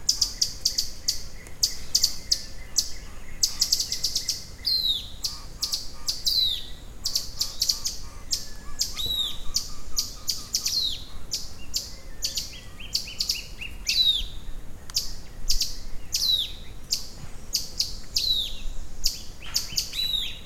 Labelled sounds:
Spot-winged Antbird (Myrmelastes leucostigma)
- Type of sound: call
- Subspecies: infuscatus
- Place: San Martín, Meta, Colombia
- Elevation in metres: 170
- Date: 2018-11-21 09:34